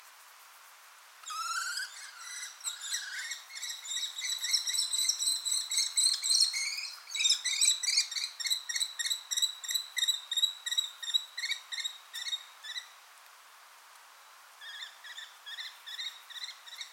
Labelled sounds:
Common Kestrel (Falco tinnunculus)
- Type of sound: call
- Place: Rougon, Alpes-de-Haute-Provence, Provence-Alpes-Côte d'Azur, France
- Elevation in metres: 1100
- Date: 2019-07-05 14:00
- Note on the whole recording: Young birds are in the rock face